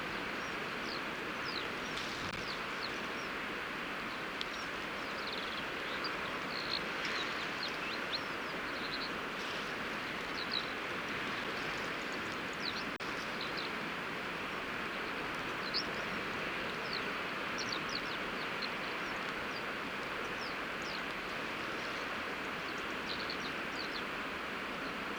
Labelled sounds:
Eurasian Skylark (Alauda arvensis)